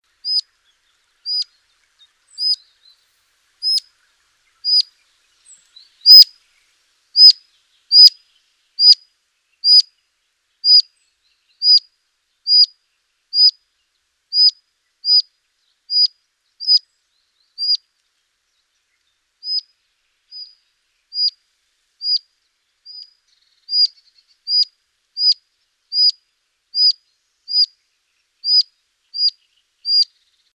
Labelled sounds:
Collared Flycatcher (Ficedula albicollis)
- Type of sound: call
- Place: Klesiv, Sarnens'kyi district, Rivnens'ka oblast, Ukraine
- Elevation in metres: 160
- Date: 2015-05-05 11:00